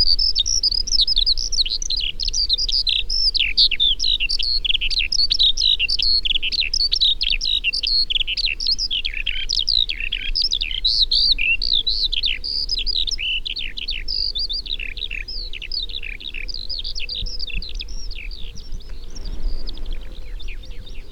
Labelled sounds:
Eurasian Skylark (Alauda arvensis)
- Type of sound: song